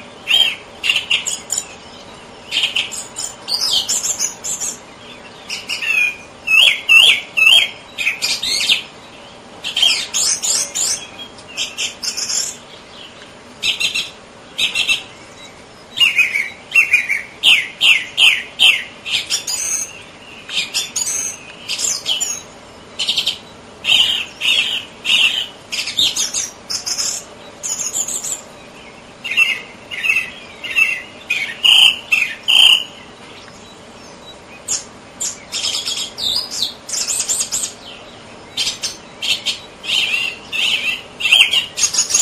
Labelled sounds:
Song Thrush (Turdus philomelos)
- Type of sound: song